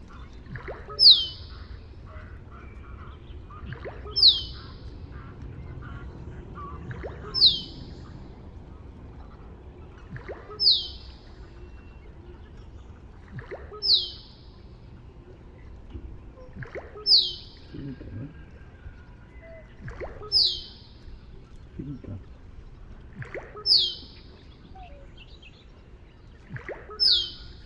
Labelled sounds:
Musk Duck (Biziura lobata)
- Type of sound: song